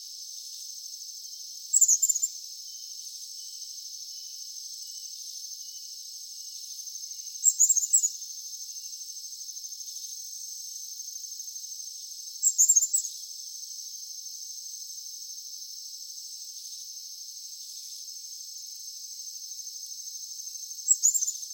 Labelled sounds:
Obscure Berrypecker (Melanocharis arfakiana)
- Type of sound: call
- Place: Menyambouw, Pegunungan Arfak, Papua Barat, Indonesia
- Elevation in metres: 800
- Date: 2017-09-11 08:30